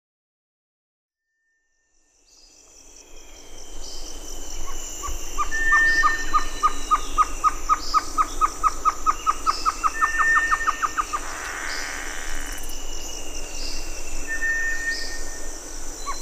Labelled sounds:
Great Antshrike (Taraba major)
- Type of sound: song
- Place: Xapuri, Acre, Brazil
- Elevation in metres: 220
- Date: 2013-06-22 10:30
- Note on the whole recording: Habitat: forest fragment with bamboo patch